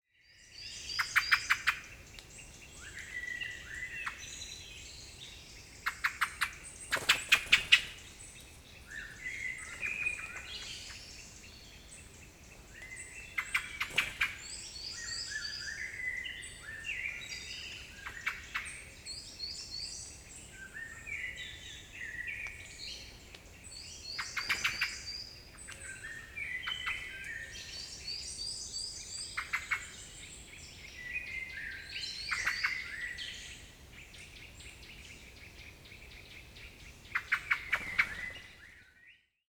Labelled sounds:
Common Blackbird (Turdus merula)
- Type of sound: call
- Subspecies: aterrimus
- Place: Ziarat, Golestan Province, Iran
- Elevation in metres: 1000
- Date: 2022-04-26 12:40